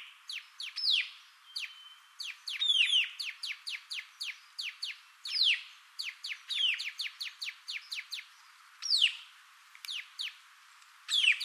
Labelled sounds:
White-capped Tanager (Sericossypha albocristata)